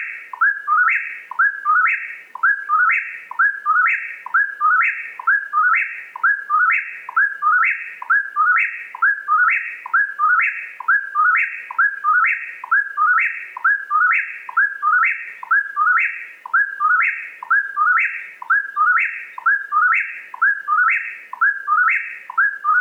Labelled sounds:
Eastern Whip-poor-will (Antrostomus vociferus)
- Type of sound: song